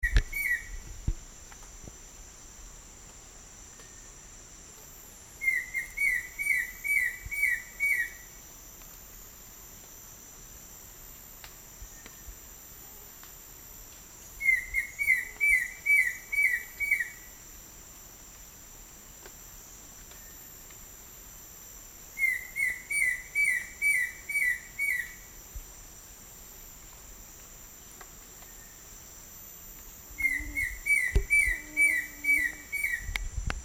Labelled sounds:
White-shouldered Antbird (Percnostola melanoceps)
- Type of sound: song
- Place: La Macarena, Meta, Colombia
- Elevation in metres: 260
- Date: 2021-05-09 09:30